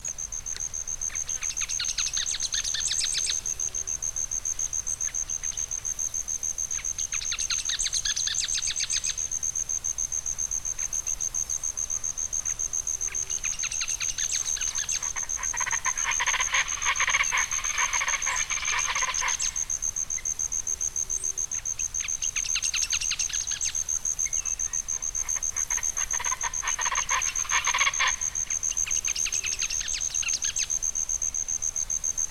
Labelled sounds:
Stripe-headed Sparrow (Peucaea ruficauda)
- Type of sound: song
- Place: Playa de Oro Road, Colima, Mexico
- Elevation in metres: 0
- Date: 2002-03-28 10:00
- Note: ID certainty 100%. (Archiv. tape 143 side A track 48 seq. A)